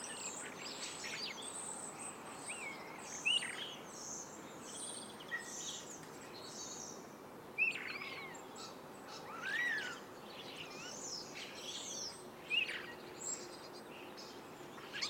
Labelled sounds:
Common Starling (Sturnus vulgaris)
- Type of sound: call